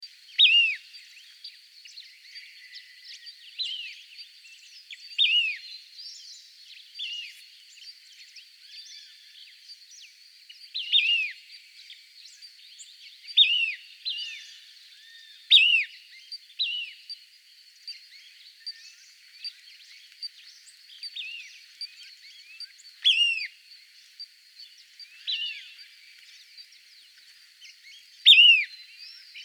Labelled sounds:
Small-billed Elaenia (Elaenia parvirostris)
- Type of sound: call
- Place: San Antonio, Jujuy, Argentina
- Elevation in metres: 1700
- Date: 2018-11-24 08:00
- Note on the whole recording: Microfono Sennheiser ME66 + K6 (Rycote Grip+Windscreen) Grabadora Marantz PDM 661